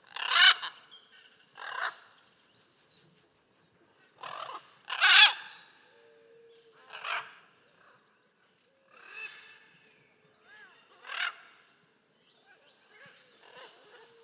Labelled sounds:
Military Macaw (Ara militaris)
- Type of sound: call